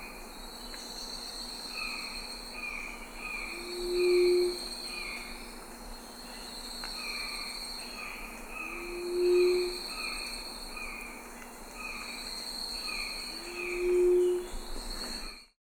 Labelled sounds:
Chiriqui Quail-Dove (Zentrygon chiriquensis)
- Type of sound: song